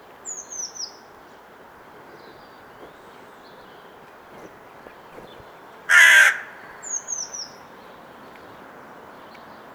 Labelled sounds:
Hooded Crow (Corvus cornix)
- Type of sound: call
- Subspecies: cornix
- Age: adult
- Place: Berlin-Kreuzberg, Mariannenplatz, Germany
- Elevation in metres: 40
- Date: 2024-04-10 06:34
- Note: Hooded crow (Corvus cornix): A single caw. Urban park enviroment with maple, poplar, basswood and plane trees, and also some bushes and lawns. OM System LS-P5; Gain: 3 dB; NR: -6 dB; HPF: No; LPF: No; SNR-Quality: B (42 dB ISO /ITU). Weather: 11° C, windy sw, hazy overcast sky